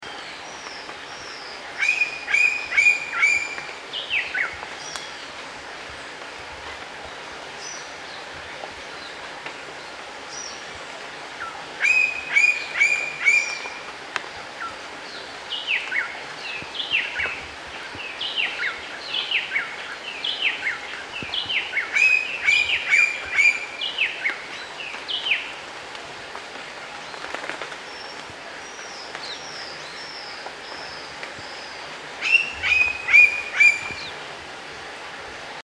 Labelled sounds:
Blond-crested Woodpecker (Celeus flavescens)
- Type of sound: song
- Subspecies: flavescens
- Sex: male
- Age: adult
- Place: Caraguatatuba, Caraguatatuba, São Paulo, Brazil
- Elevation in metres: 40
- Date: 2020-06-16 08:00